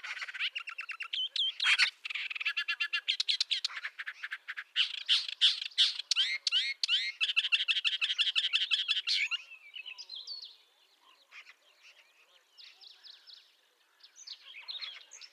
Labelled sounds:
Thick-billed Warbler (Arundinax aedon)
- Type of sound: song